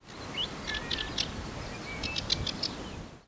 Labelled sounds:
Sedge Warbler (Acrocephalus schoenobaenus)
- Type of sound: call, song
- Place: Luz de Tavira, Tavira, Faro, Portugal
- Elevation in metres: 0
- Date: 2022-03-10 11:23